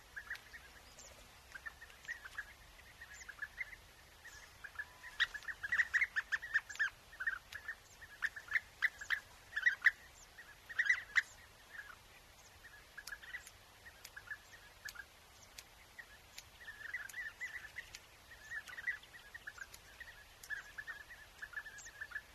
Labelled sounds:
European Bee-eater (Merops apiaster)